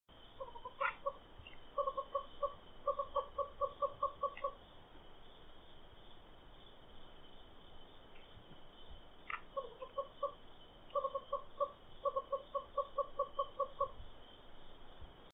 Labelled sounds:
Andaman Scops Owl (Otus balli)
- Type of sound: song
- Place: Chidiya Tapu, South Andaman, Andaman and Nicobar Islands, India
- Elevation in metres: 60
- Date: 2019-04-28 20:30